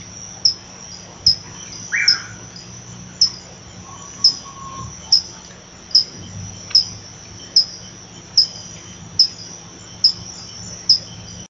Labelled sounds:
Scissor-tailed Nightjar (Hydropsalis torquata)
- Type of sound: call